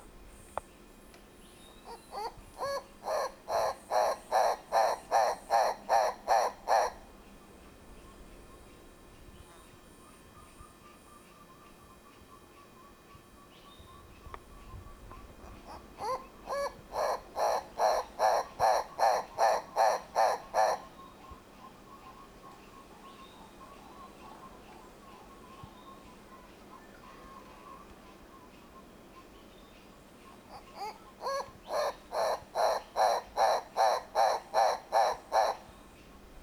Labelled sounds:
Livingstone's Turaco (Tauraco livingstonii)
- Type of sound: song
- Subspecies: reichenowi
- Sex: male
- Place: St Lucia, South Africa
- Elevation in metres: 20
- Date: 2017-02-10 17:00
- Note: Bird calling in tree above, by road, in suburban area, by adjacent woodland. Recording not edited in any way